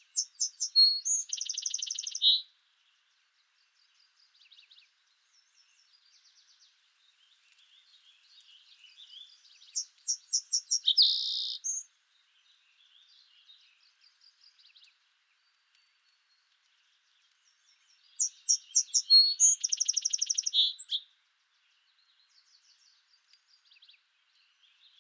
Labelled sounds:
Song Sparrow (Melospiza melodia)
- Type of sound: song